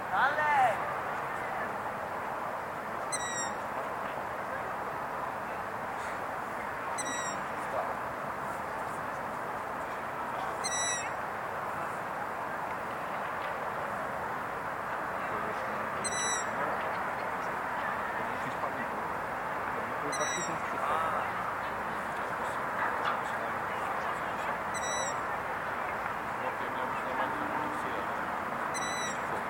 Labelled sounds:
Long-eared Owl (Asio otus)
- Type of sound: call